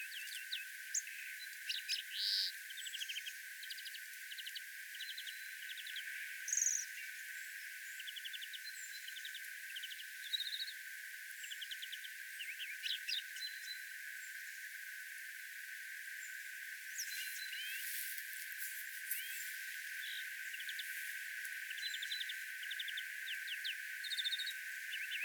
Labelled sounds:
European Greenfinch (Chloris chloris)
- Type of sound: song